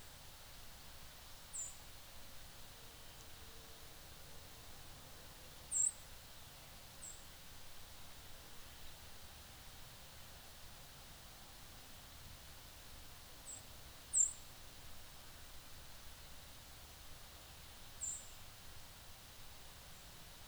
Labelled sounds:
White-throated Sparrow (Zonotrichia albicollis)
- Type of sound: flight call